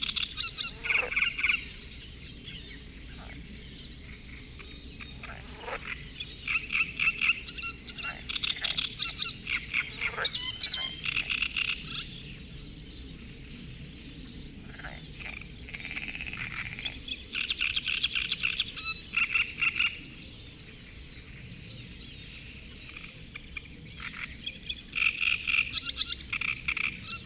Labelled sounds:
Marsh Frog (Pelophylax ridibundus)
- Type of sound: advertisement call